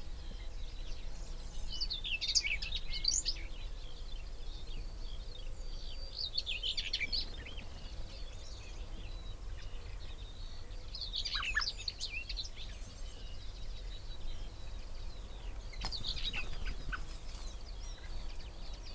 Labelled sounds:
Common Blackbird (Turdus merula)